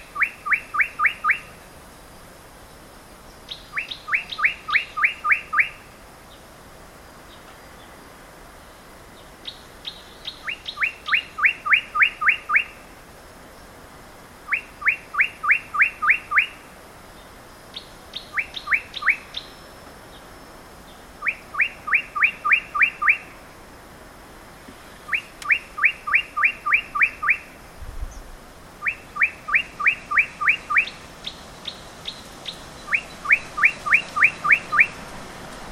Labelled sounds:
Olive Bushshrike (Chlorophoneus olivaceus)
- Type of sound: call